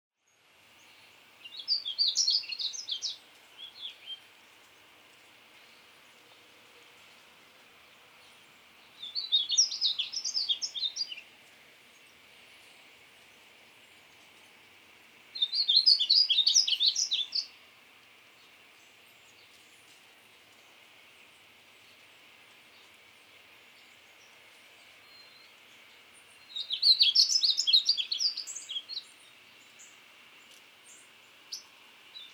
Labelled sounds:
Painted Bunting (Passerina ciris)
- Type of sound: call, song
- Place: Lori Wilson Park, Cocoa Beach, Brevard County, Florida, United States
- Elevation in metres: 0
- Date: 2014-04-23 08:15